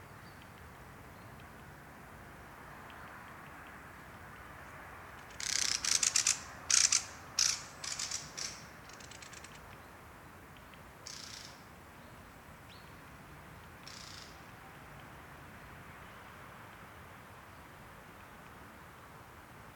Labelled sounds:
Mistle Thrush (Turdus viscivorus)
- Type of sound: call, flight call
- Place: Gmina Rydzyna (near Kłoda), leszczyński, Greater Poland Voivodeship, Poland
- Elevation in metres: 100
- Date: 2022-01-02 10:24
- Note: Small young coniferous forest. Left recorder Zoom H5 + Sennheiser MKE 600. No edit